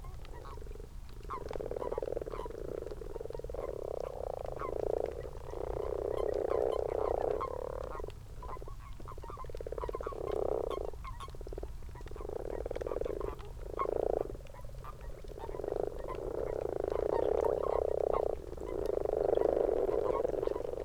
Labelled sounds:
Common Frog (Rana temporaria)
- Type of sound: advertisement call